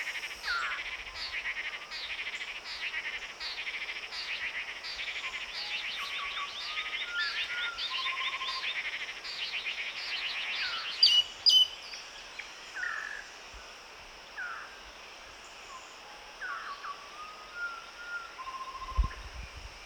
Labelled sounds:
Lance-tailed Manakin (Chiroxiphia lanceolata)
- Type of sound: song